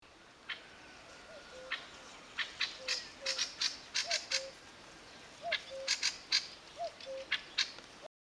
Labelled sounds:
Common Cuckoo (Cuculus canorus)
- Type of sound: song
- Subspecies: canorus
- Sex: male
- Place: Toky, Pidvolochys'kyi district, Ternopil's'ka oblast, Ukraine
- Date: 2016-05-29 14:02